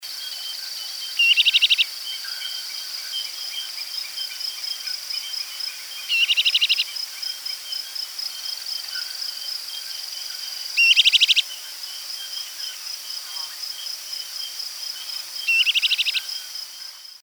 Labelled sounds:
Bran-colored Flycatcher (Myiophobus fasciatus)
- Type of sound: call
- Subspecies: flammiceps
- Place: Reserva Volta Velha, Itapoá, SC, Brazil
- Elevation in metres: 10
- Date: 2002-08-29 13:35
- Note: Cleared area in coastal forest on white sand. Calls by bird perched in a small tree in a wet grassland. This is Call B in our DVD-ROM 'Birds of Brazil'